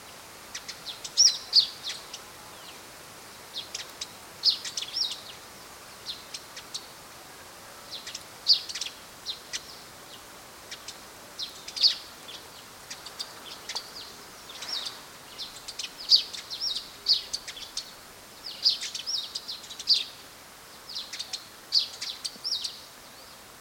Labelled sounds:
Russet Sparrow (Passer cinnamomeus)